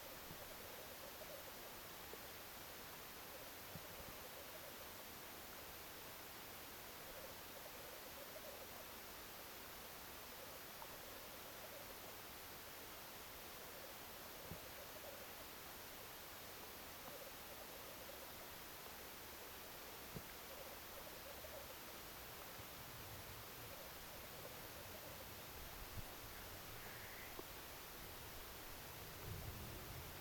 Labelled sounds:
Black Grouse (Lyrurus tetrix)